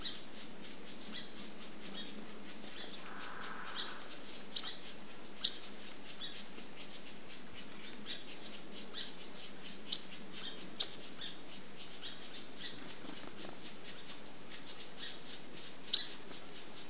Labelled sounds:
Audubon's Warbler (Setophaga auduboni)
- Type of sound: call
- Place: Bill Williams River NWR, Arizona, United States
- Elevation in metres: 140
- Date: 2015-01-05 10:30
- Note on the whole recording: Agitated calling in response to spishing. Other birds in background also calling in response to spishing. Ladder-backed Woodpecker drumming. Recording amplified, and clipped